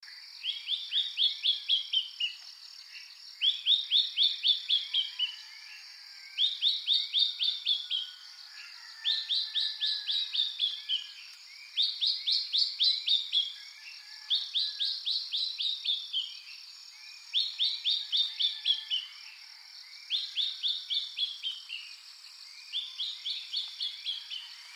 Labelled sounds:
Philippine Hawk-Cuckoo (Hierococcyx pectoralis)
- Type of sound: song
- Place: Mount Kitanglad Range Natural Park (near Malaybalay City), Bukidnon, Northern Mindanao, Philippines
- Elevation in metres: 1700
- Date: 2016-03-26 07:00